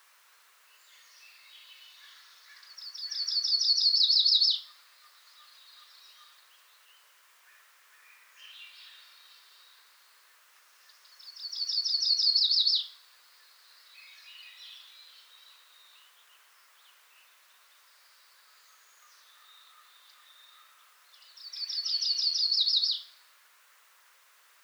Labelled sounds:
Audubon's Warbler (Setophaga auduboni)
- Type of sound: song